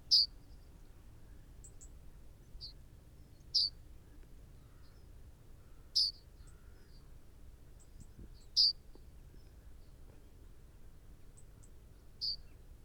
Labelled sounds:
Yellowhammer (Emberiza citrinella)
- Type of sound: call